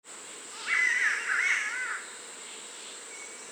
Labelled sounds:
Spotted Catbird (Ailuroedus maculosus)
- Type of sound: call
- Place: Lake Eacham, Atherton Tableland Qld, Australia
- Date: 2011-12-26 11:05